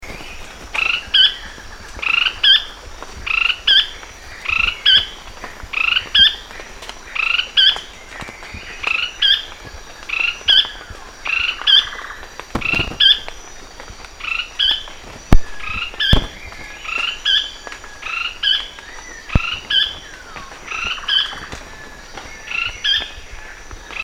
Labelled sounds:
Chestnut-throated Spinetail (Synallaxis cherriei)
- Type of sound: song
- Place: Novo Repartimento, Pará, Brazil
- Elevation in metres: 90
- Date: 2015-01-16 08:30